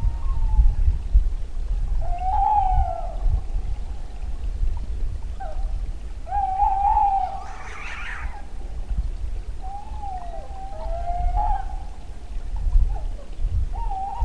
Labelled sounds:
Tawny Owl (Strix aluco)